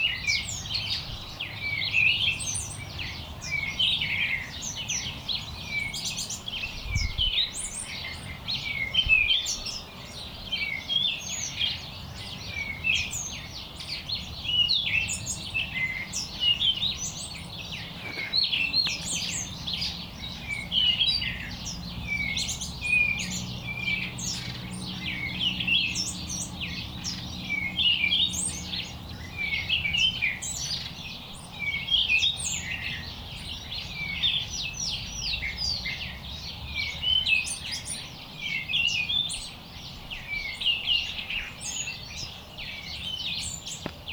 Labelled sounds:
Cape Robin-Chat (Cossypha caffra)